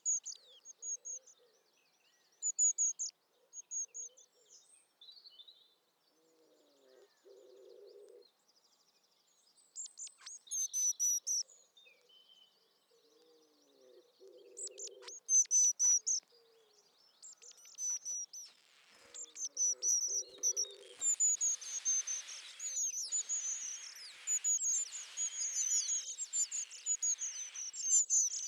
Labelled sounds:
Long-tailed Tit (Aegithalos caudatus)